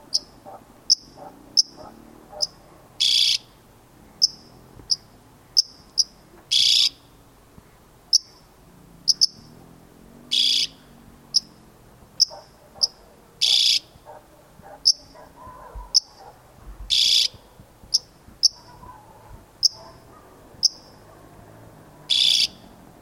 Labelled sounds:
Corn Bunting (Emberiza calandra)
- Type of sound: alarm call
- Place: Gmina Dąbrowa Białostocka (near Harasimowicze), sokólski, podlaskie, Poland
- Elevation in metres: 120
- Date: 2015-07-16 18:00